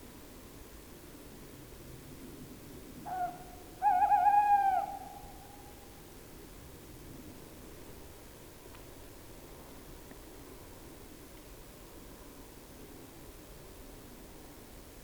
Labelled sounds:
Tawny Owl (Strix aluco)
- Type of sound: song